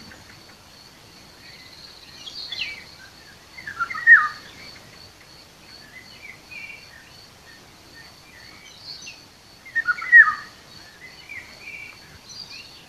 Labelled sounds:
Eurasian Golden Oriole (Oriolus oriolus)
- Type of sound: song